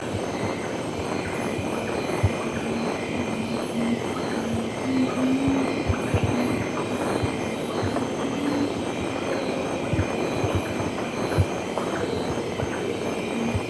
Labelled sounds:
Nocturnal Curassow (Nothocrax urumutum)
- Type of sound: song
- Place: Gareno Lodge, Napo, Ecuador
- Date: 2006-02-17 18:30
- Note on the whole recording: ID certainty 100%. (Archiv. tape 193 side A track 14 seq. A)